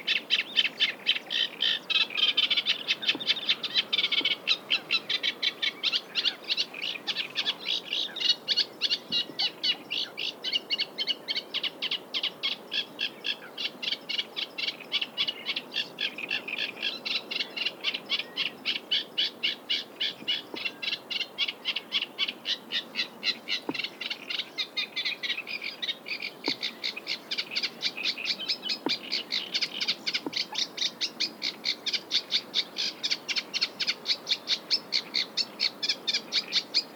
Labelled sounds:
Eurasian Reed Warbler (Acrocephalus scirpaceus)
- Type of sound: song